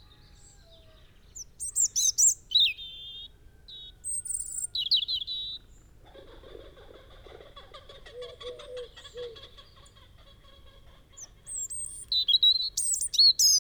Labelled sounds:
European Robin (Erithacus rubecula)
- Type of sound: song